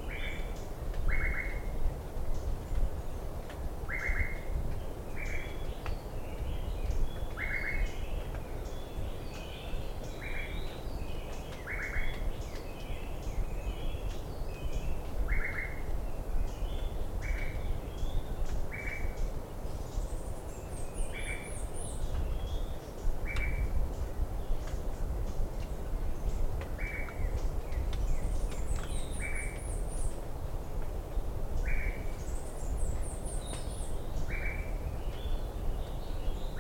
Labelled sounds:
Schwartz's Antthrush (Chamaeza turdina)
- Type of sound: call